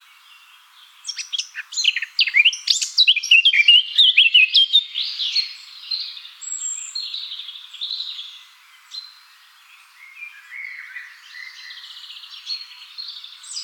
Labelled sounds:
Eurasian Blackcap (Sylvia atricapilla)
- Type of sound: song
- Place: Augsburg, east of Siebenbrunn, Bavarian Swabia, Bavaria (Freuwe), Germany
- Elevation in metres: 500
- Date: 2014-06-10